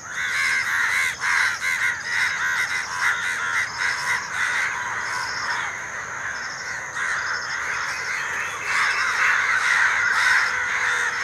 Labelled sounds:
House Crow (Corvus splendens)
- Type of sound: flight call